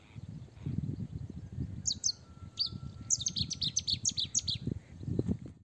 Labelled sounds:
Cetti's Warbler (Cettia cetti)
- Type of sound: song
- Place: El Condado (near Almonte), Huelva, Andalucía, Spain
- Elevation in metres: 70
- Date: 2020-02-23 10:55